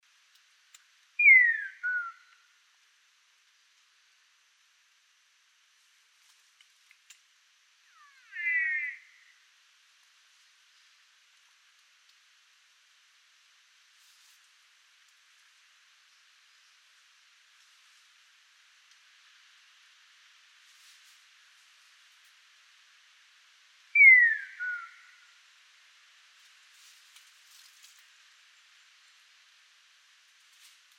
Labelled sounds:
Long-tailed Manakin (Chiroxiphia linearis)
- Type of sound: call
- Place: Paval, Chiapas, Mexico
- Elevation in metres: 700
- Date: 2015-03-28 15:38
- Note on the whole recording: several intervals shortened; my best variety of calls, but horrible background noise at times